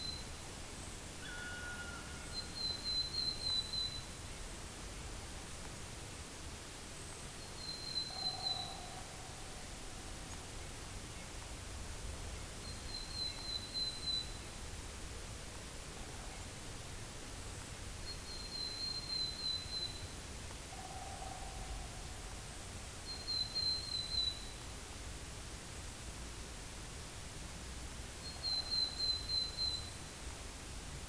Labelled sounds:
Willow Tit (Poecile montanus)
- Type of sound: song